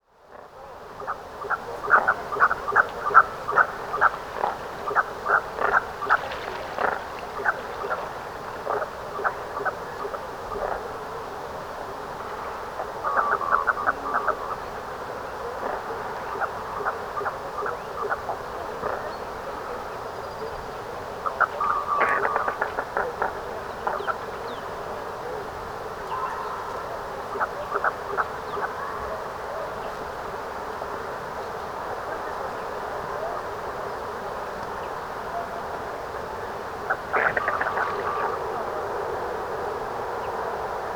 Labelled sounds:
Common Merganser (Mergus merganser)
- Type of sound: call
- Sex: female, male
- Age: adult
- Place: Viborg, Viborg Municipality, Central Denmark Region, Denmark
- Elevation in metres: 10
- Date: 2023-03-12 11:46
- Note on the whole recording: Same flock as in XC785544 from a slightly better vantage point. A flock of 5 birds (2M, 3F) close to the shore. The males confronting each other and give chase in short bursts as evident in the recording. Unclear exactly which part of the vocalisation is female, but the females clearly did join in. Low frequency noise reduced through EQ supplemented with slight NR